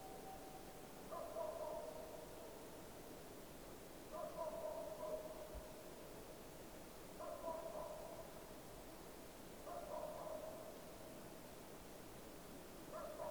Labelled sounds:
Tawny Owl (Strix aluco)
- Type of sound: call